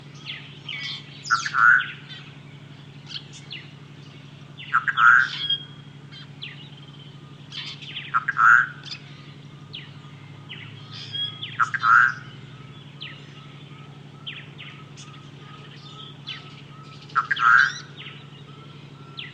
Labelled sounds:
Slate-colored Boubou (Laniarius funebris)
- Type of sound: song
- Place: Ndutu, Tanzania
- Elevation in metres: 1400
- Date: 2011-11-26 06:00
- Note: ID has been discussed